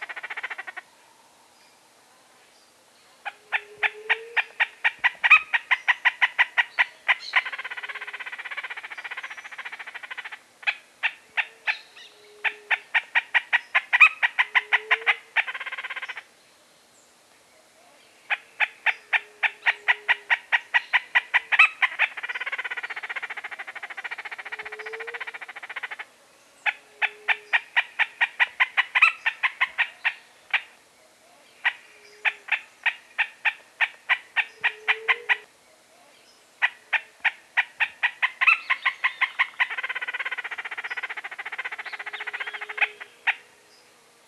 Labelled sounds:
Henna-capped Foliage-gleaner (Clibanornis rectirostris)